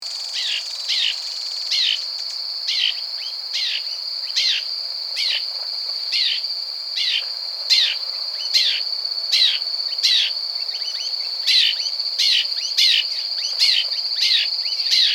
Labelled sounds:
Olive-crowned Yellowthroat (Geothlypis semiflava)
- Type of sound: call
- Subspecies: semiflava
- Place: Buenaventura Reserve, El Oro, Ecuador
- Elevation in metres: 900
- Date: 2007-12-30 08:10